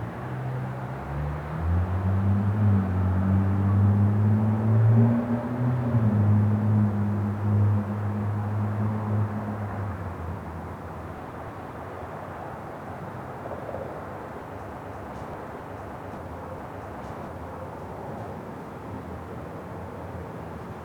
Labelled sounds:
Great Horned Owl (Bubo virginianus)
- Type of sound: song